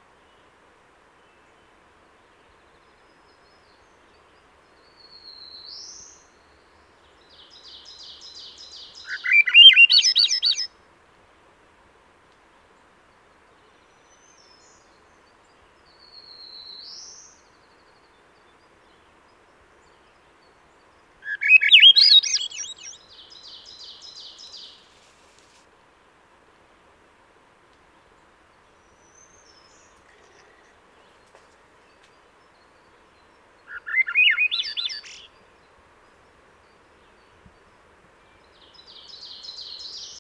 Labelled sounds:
Swainson's Thrush (Catharus ustulatus)
- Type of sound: song